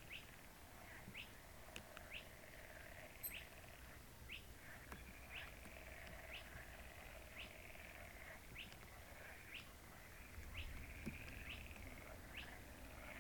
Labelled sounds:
Spotted Crake (Porzana porzana)
- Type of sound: song